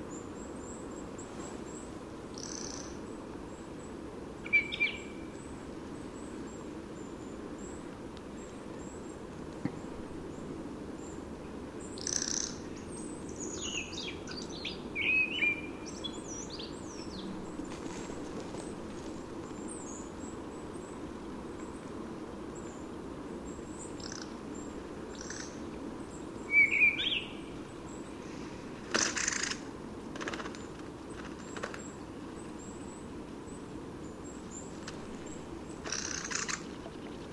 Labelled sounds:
Mistle Thrush (Turdus viscivorus)